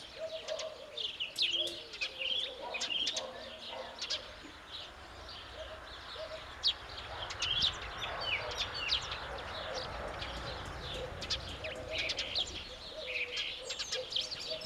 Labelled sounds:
Song Thrush (Turdus philomelos)
- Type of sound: song